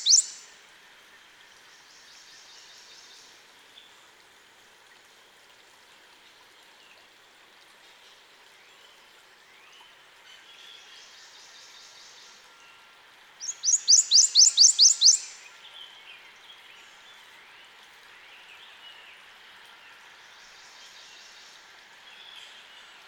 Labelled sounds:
Prothonotary Warbler (Protonotaria citrea)